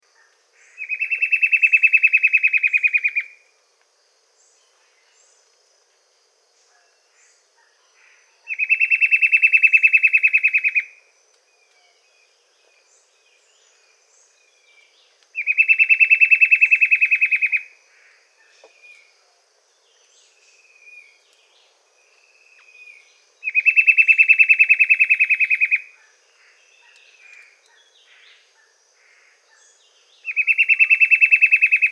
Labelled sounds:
Tapajos Fire-eye (Pyriglena similis)
- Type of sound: song
- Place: Cristalino Jungle Lodge, MT, Brazil
- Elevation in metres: 250
- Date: 2009-08-23 07:25